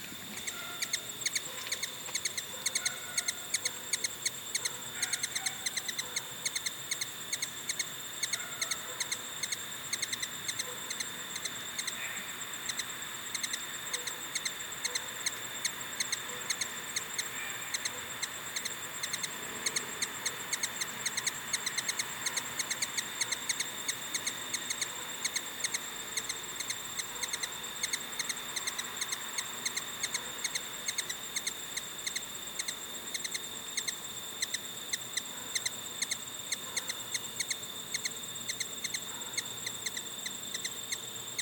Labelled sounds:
Ruby-throated Hummingbird (Archilochus colubris)
- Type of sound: call
- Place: Brookline, Hillsborough County, New Hampshire, United States
- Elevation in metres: 70
- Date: 2021-08-23 13:00